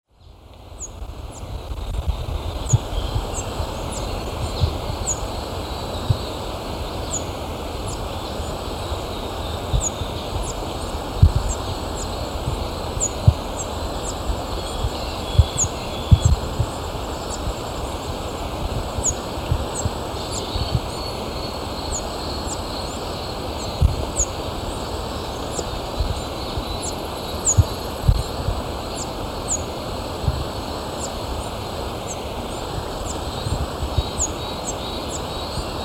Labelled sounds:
Scarlet-and-white Tanager (Chrysothlypis salmoni)
- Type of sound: song
- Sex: male
- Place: Pichincha: Río Silanche N Simón Bolívar, Ecuador
- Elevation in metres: 475
- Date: 2002-07-08 17:15